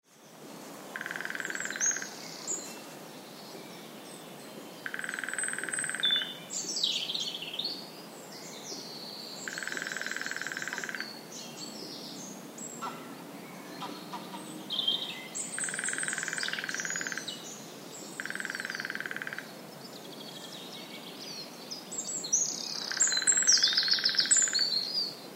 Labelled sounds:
Lesser Spotted Woodpecker (Dryobates minor)
- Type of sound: Drumming
- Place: Grote Bos, Meijendel, Wassenaar, ZH, Netherlands
- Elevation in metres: 6
- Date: 2011-03-22 07:50